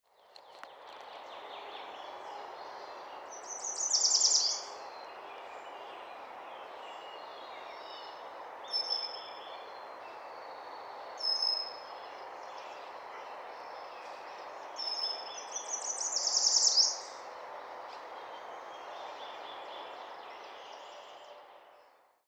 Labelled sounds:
American Yellow Warbler (Setophaga aestiva)
- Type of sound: song
- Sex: male
- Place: Detroit Airport, Wayne County, Michigan, United States
- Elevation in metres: 190
- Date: 2023-05-20 09:00